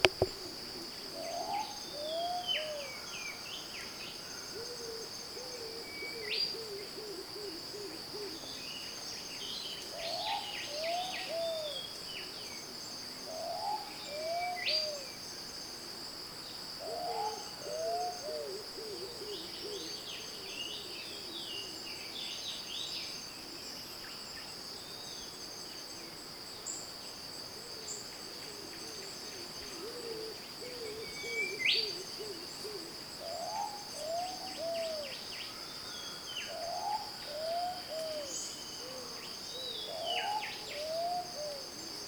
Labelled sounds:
Timor Cuckoo-Dove (Macropygia magna)
- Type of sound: song
- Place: Mt Taur, ROmang Island, Maluku Barat Daya, Maluku, Indonesia
- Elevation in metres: 550
- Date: 2010-10-15 12:00